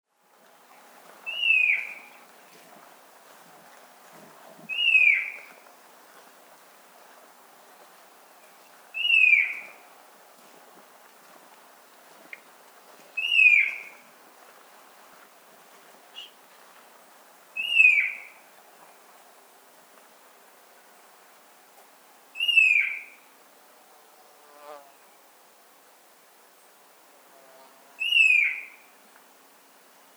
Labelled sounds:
Ocellated Tapaculo (Acropternis orthonyx)
- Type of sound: call
- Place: Reserva Rio Blanco, Aguas de Manizales, Manizales, Colombia
- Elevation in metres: 2200
- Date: 2017-02-03 08:53
- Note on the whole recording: Hopping around at low level. Habitat: primary forest